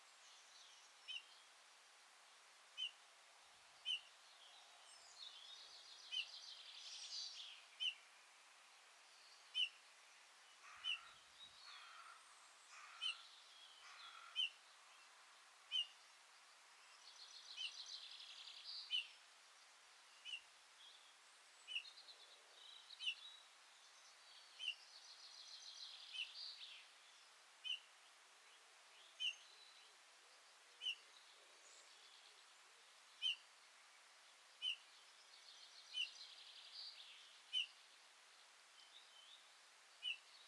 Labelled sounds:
Eurasian Bullfinch (Pyrrhula pyrrhula)
- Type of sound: call
- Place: Belton Woods, Grantham, United Kingdom
- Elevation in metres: 130
- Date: 2021-05-01 07:00
- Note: Bullfinch recorded in my garden